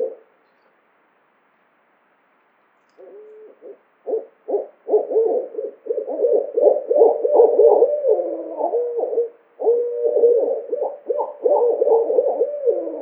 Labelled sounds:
Barred Owl (Strix varia)
- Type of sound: song